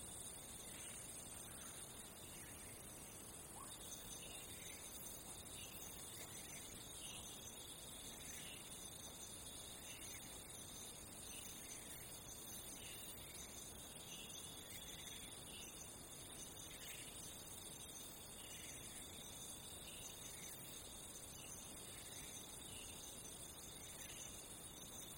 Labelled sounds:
Sunda Scops Owl (Otus lempiji)